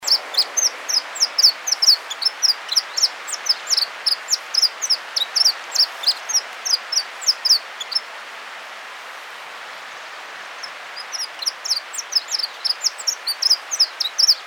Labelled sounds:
Moustached Flowerpiercer (Diglossa mystacalis)
- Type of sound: song
- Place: below Abra Malaga, Cuzco, Peru
- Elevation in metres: 3700
- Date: 2014-07-09 12:30